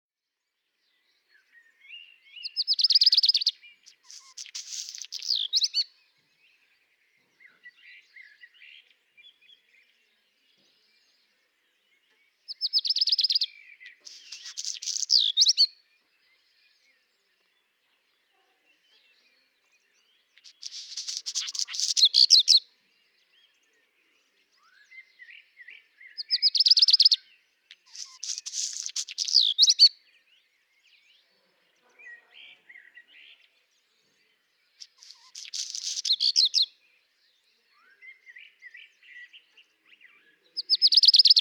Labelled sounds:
Black Redstart (Phoenicurus ochruros)
- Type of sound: song
- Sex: male
- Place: Bialowieza, Poland
- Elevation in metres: 170
- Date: 2016-05-08 03:56